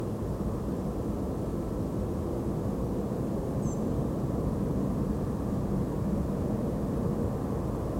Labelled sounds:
European Robin (Erithacus rubecula)
- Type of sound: flight call, nocturnal flight call
- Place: Chesterton, Cambridge, United Kingdom
- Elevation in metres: 10
- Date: 2019-05-09 01:49